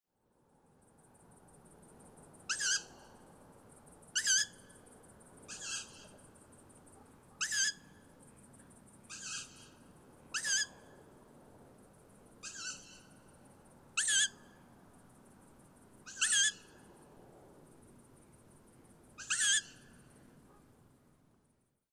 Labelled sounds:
Tawny Owl (Strix aluco)
- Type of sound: call
- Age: juvenile
- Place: Chreptowce, Podlaskie Voivodeship, Poland
- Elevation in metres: 150
- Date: 2018-06-26 22:00
- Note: 3 juvenile birds